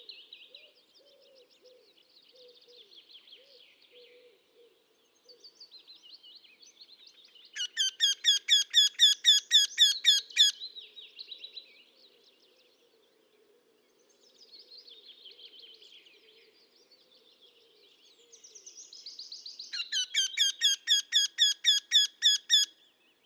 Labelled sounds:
Eurasian Wryneck (Jynx torquilla)
- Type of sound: song